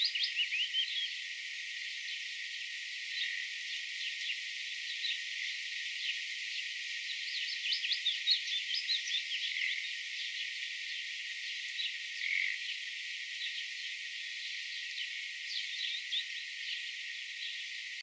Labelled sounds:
Willow Warbler (Phylloscopus trochilus)
- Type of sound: subsong